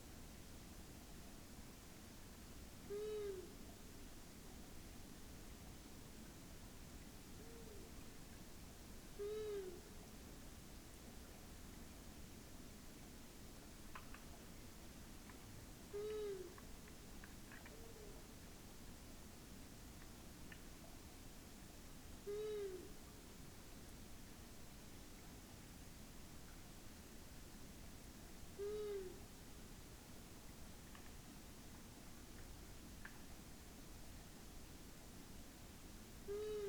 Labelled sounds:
Long-eared Owl (Asio otus)